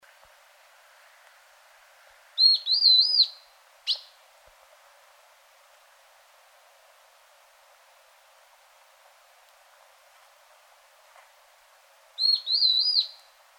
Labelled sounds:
Stripe-backed Antbird (Myrmorchilus strigilatus)
- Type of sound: song
- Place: Canudos, Bahia, Brazil
- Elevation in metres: 400
- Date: 2012-11-29 07:30